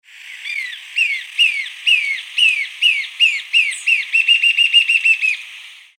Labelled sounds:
Sibilant Sirystes (Sirystes sibilator)
- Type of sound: song
- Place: Reserva Tapyta, Caazapa, Paraguay
- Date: 2001-08-01